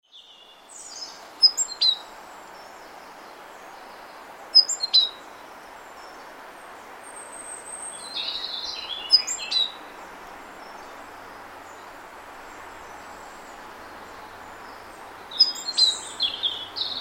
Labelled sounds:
Great Tit (Parus major)
- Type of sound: song
- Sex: male
- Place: Paseo das Telleiras, Catoira, Pontevedra, Galicia, Spain
- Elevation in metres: 0
- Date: 2021-04-18 10:00